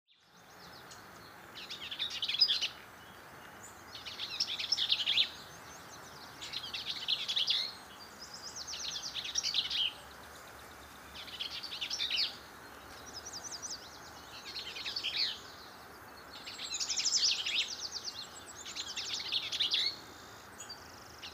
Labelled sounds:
Bell's Vireo (Vireo bellii)
- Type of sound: call, song
- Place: Dairymart Ponds, San Diego County, California, United States
- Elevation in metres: 10
- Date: 2015-04-06 10:13
- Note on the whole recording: chased invading Bushtits at 1:44 and called a few times